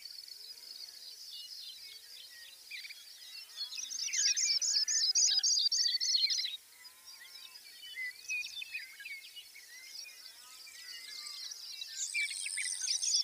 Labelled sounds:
Sprague's Pipit (Anthus spragueii)
- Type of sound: flight song